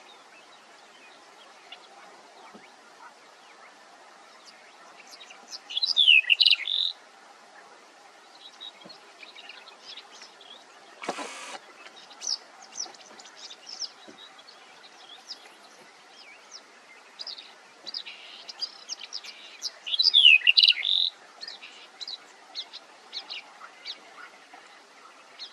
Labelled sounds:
Black-headed Bunting (Emberiza melanocephala)
- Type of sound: song